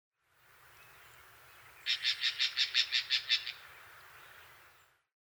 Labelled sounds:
Green Jay (Cyanocorax luxuosus)
- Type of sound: call
- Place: Bentsen-Rio Grande SP, Texas, United States
- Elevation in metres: 30
- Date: 2012-04-11 10:58